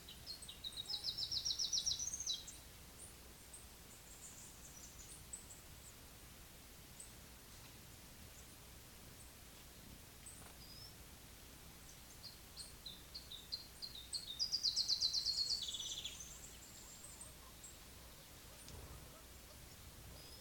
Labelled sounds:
Masked Flowerpiercer (Diglossa cyanea)